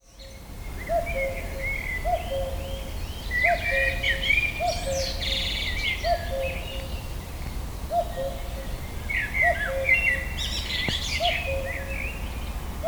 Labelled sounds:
Common Cuckoo (Cuculus canorus)
- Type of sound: song
- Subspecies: canorus
- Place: Crassy, Divonne, Ain, France
- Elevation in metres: 460
- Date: 2013-05-26 21:00